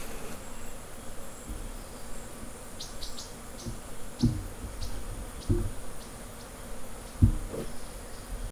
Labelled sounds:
Little Grey Greenbul (Eurillas gracilis)
- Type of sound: call
- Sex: male
- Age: adult
- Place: Lobeke National park, Gran Savanna camp, Cameroon
- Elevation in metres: 400
- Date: 2019-03-14 08:00
- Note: Heard on forest interior near the camp, maybe from understory